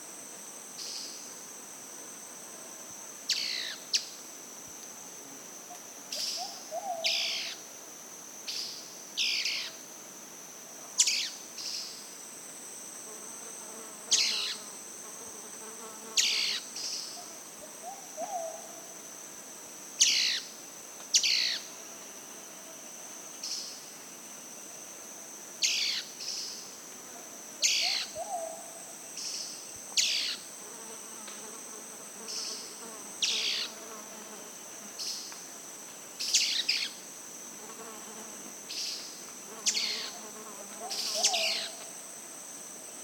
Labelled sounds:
White-plumed Antbird (Pithys albifrons)
- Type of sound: call